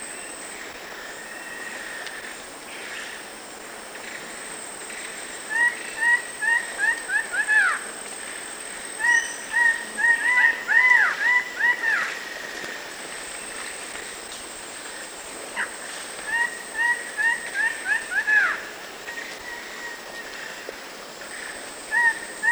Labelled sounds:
Mouse-colored Antshrike (Thamnophilus murinus)